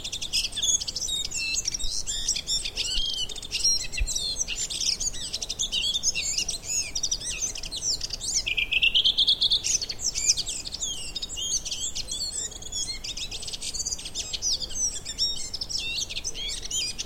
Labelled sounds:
Redwing (Turdus iliacus)
- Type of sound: song